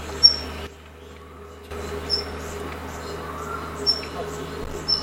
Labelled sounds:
Daurian Redstart (Phoenicurus auroreus)
- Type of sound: call
- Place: Changqing Town, Shaanxi, China
- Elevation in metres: 1100
- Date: 2015-05-26 06:30